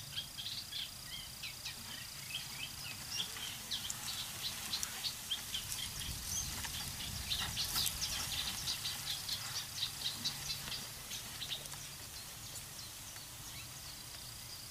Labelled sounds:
African Reed Warbler (Acrocephalus baeticatus)
- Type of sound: song